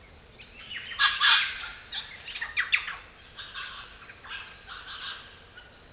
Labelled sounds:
Red Wattlebird (Anthochaera carunculata)
- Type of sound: call, song
- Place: Horsnell Gully, Adelaide Hills Council, South Australia, Australia
- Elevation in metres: 280
- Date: 2021-05-09 17:00